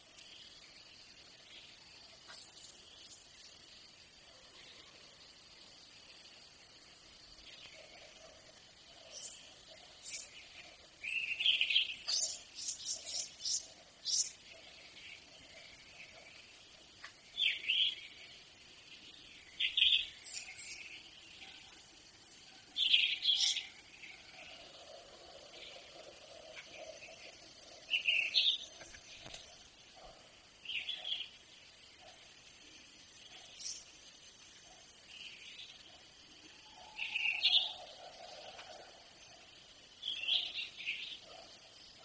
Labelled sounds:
Yellow-rumped Flycatcher (Ficedula zanthopygia)
- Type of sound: song